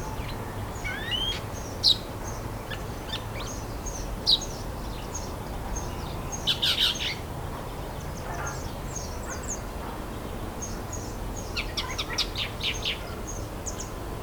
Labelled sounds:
Daurian Starling (Agropsar sturninus)